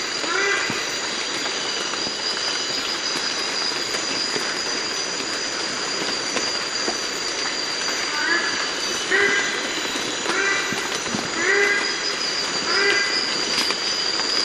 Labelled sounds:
Collared Brushturkey (Talegalla jobiensis)
- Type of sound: call